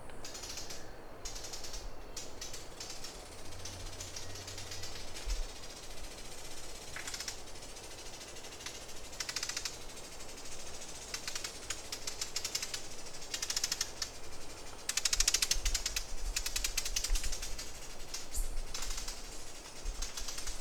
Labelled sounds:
Grey-breasted Wood Wren (Henicorhina leucophrys)
- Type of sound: call